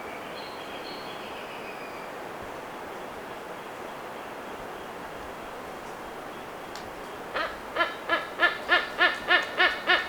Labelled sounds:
Silvery-cheeked Hornbill (Bycanistes brevis)
- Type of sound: call